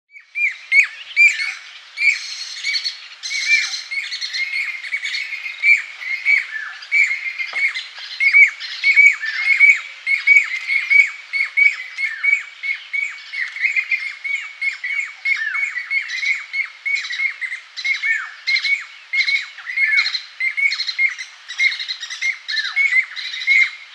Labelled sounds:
Jacobin Cuckoo (Clamator jacobinus)
- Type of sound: call
- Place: Punda Maria area, Kruger National Park, Limpopo, South Africa
- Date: 2013-02-06 17:00
- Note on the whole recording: ID certainty 90%. Presumably interaction calls